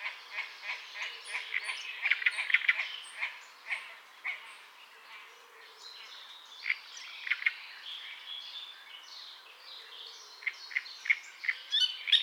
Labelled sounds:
Great Reed Warbler (Acrocephalus arundinaceus)